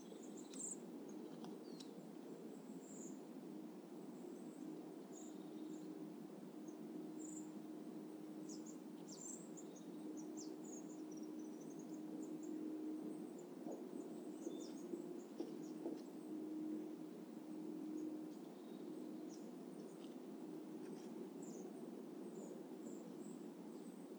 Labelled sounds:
Marsh Tit (Poecile palustris)